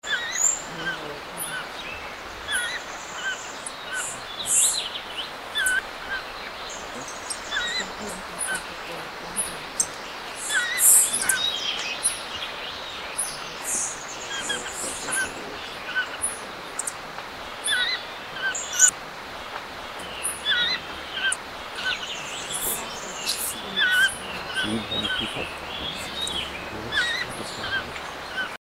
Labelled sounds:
Yellow-throated Toucan (Ramphastos ambiguus)
- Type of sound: song
- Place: Estación Biológica Las Cruces, San Vito de Coto Brus, Puntarenas, Costa Rica
- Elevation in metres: 1500
- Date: 2012-07-06